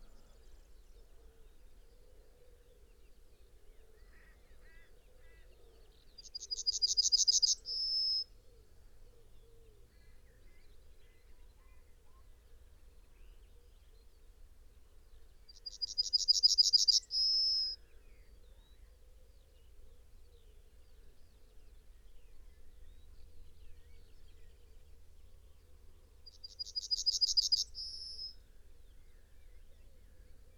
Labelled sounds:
Yellowhammer (Emberiza citrinella)
- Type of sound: song